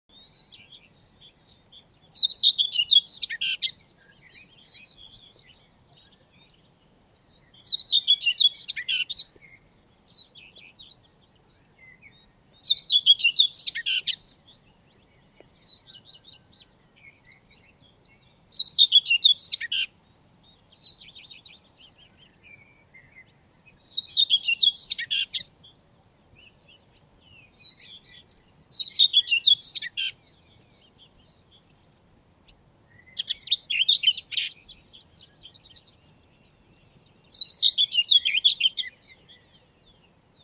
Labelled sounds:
Common Whitethroat (Curruca communis)
- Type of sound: song
- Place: Oder-Spree (near Spreenhagen), Brandenburg, Germany
- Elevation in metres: 40
- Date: 2019-05-05 07:12